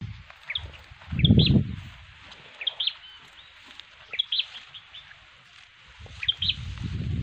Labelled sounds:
Singing Cisticola (Cisticola cantans)
- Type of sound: call
- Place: Mandegee farm, oloitoktok, Kenya
- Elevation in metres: 1500
- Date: 2020-09-14 18:20
- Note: response to playback of a redfaced cisticola